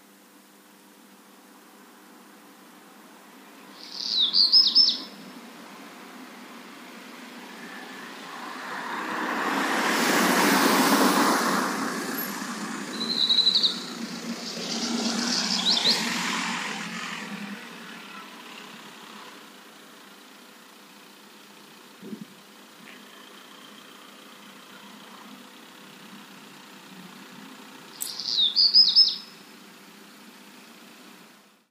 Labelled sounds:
Black Redstart (Phoenicurus ochruros)
- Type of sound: song